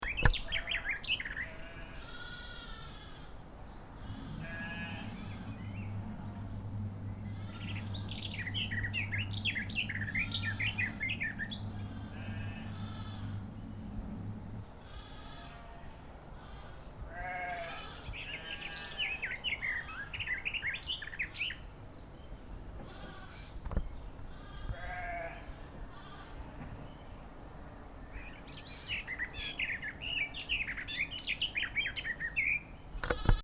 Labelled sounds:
Garden Warbler (Sylvia borin)
- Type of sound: song
- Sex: male
- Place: Voe, Shetland Islands, Scotland, United Kingdom
- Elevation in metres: 0
- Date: 2019-05-15 07:30
- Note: Song given by bird in low scrub and occasionally canopy in garden